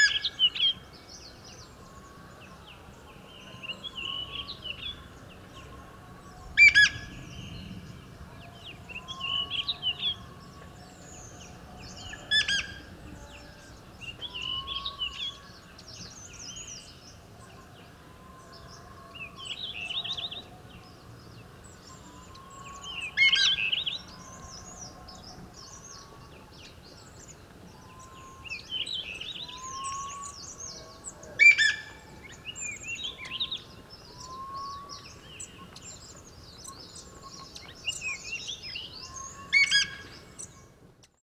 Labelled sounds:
Scaly-bellied Woodpecker (Picus squamatus)
- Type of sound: call